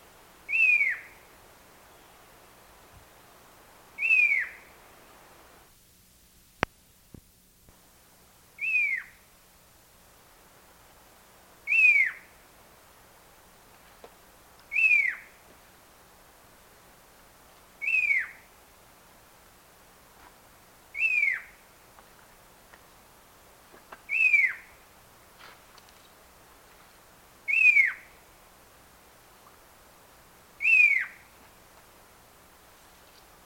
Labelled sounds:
Ocellated Tapaculo (Acropternis orthonyx)